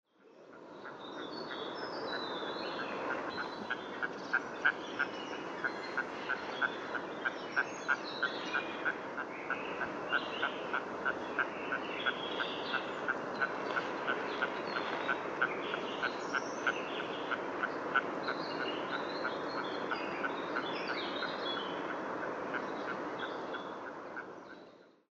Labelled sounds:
White-tailed Eagle (Haliaeetus albicilla)
- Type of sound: flight call
- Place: Dojlidy Ponds, Białystok, Podlaskie Voivodeship, Poland
- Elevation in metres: 140
- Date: 2015-04-03 19:00
- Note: ID certainty 75%. I have seen a pair of birds through forest canopy. They looked like young white-tailed eagles Haliaeetus albicilla, big birds of prey, small tail, wide wing endings. It was getting dark but their color looked like grey-brownish. habitat: ponds in town borders behaviour: pair of birds flying 50m above ground